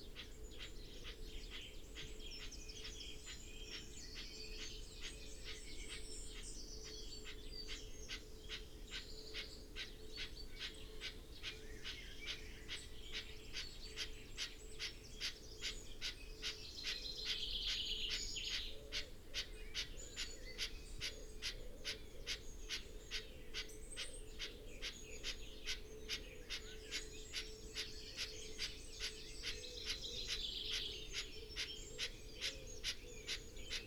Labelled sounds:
Red-legged Partridge (Alectoris rufa)
- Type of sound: call